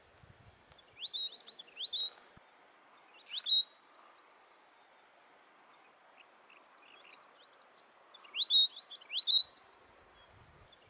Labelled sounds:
Weebill (Smicrornis brevirostris)
- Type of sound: call
- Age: adult
- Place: Markaranka, South Australia, Australia
- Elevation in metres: 40
- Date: 2019-12-13 10:30